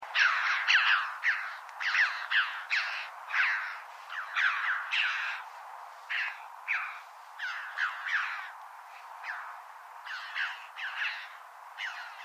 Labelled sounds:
Red-billed Chough (Pyrrhocorax pyrrhocorax)
- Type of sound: flight call
- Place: Timoneda d'Alfés, Lleida, Catalonia, Spain
- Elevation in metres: 190
- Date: 2012-12-26 11:50
- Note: flock about 20 birds in a cereal crop